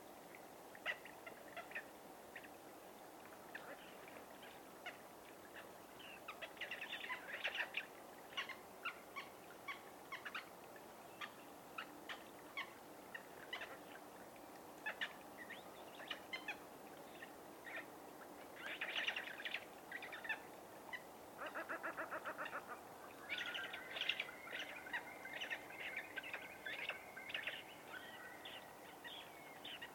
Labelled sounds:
Black-tailed Godwit (Limosa limosa)
- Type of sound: call